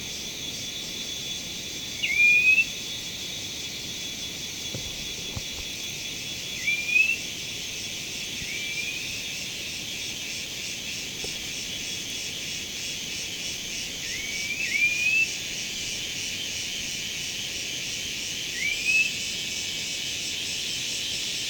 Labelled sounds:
Streaked Wren-Babbler (Gypsophila brevicaudata)
- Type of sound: song
- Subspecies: stevensi
- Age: adult
- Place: Baise, Guangxi, China
- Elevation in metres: 850
- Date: 2022-07-31 8:00